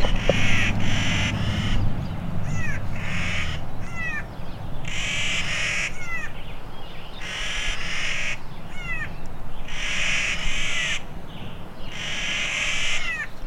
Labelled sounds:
Clark's Nutcracker (Nucifraga columbiana)
- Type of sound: call